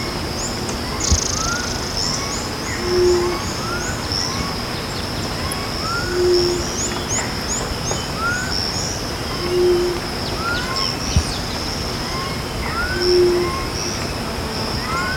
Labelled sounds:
White-faced Nunbird (Hapaloptila castanea)
- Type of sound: song